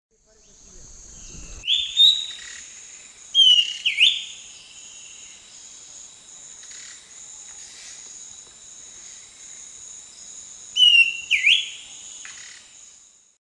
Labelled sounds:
Varzea Schiffornis (Schiffornis major)
- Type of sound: song
- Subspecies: major
- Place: Sucumbíos: 'La Selva Jungle Lodge', n bank Río Napo, Ecuador
- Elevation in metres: 220